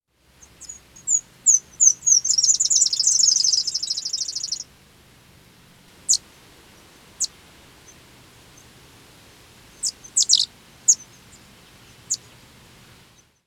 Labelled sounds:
Red-winged Fairywren (Malurus elegans)
- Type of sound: call, song
- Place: Cheynes Beach Caravan Park, Western Australia, Australia
- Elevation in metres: 30
- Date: 2017-07-27 07:30